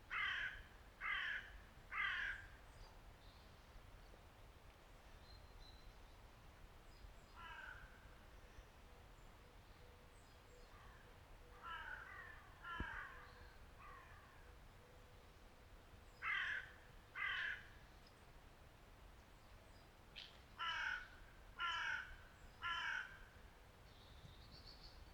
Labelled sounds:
Carrion Crow (Corvus corone)
- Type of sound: call